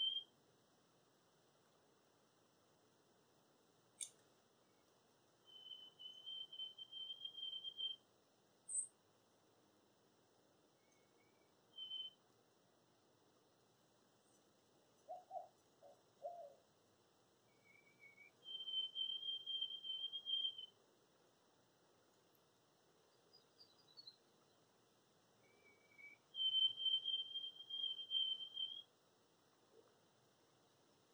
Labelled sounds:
White-throated Sparrow (Zonotrichia albicollis)